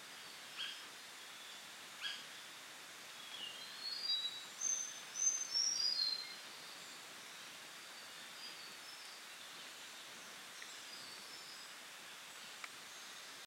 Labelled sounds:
Sulawesi Fantail (Rhipidura teysmanni)